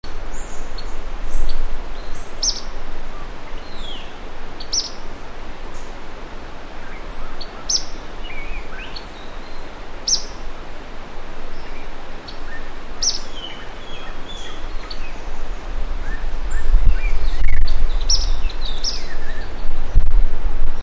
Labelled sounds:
Ornate Flycatcher (Myiotriccus ornatus)
- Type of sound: song
- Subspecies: phoenicurus
- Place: Parque Nacional Podocarpus, sector Rio Bombuscaro, Zamora-Chinchipe, Ecuador
- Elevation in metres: 1000
- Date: 2008-04-06 10:15